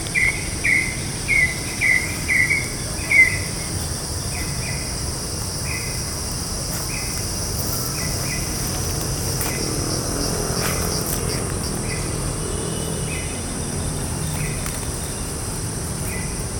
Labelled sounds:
Blue-eared Barbet (Psilopogon duvaucelii)
- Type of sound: song
- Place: Cangar-Tahura Raden Soerjo, East Java, Indonesia
- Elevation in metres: 1600
- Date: 2017-09-03 14:30